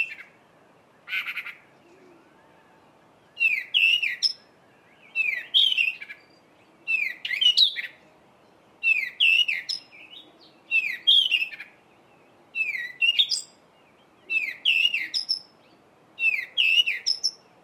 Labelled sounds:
Cape Robin-Chat (Cossypha caffra)
- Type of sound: song